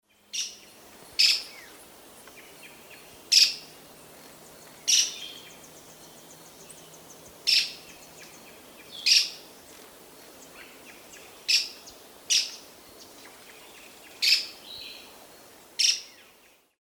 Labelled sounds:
Streak-capped Treehunter (Thripadectes virgaticeps)
- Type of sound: call
- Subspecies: sumaco
- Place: Napo: 'Cabañas San Isidro', 1-2 km SW Cosanga, Ecuador
- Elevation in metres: 2050